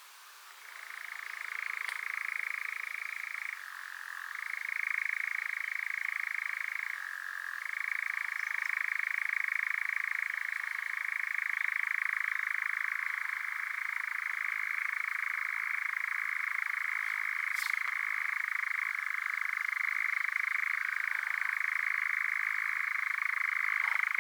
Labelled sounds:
European Nightjar (Caprimulgus europaeus)
- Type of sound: song